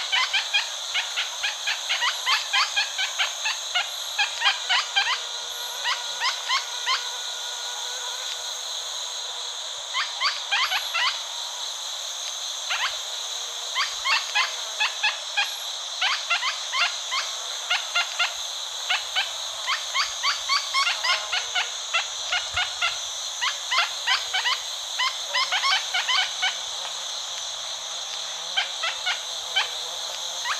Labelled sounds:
Sulphur-bellied Tyrant-Manakin (Neopelma sulphureiventer)
- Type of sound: song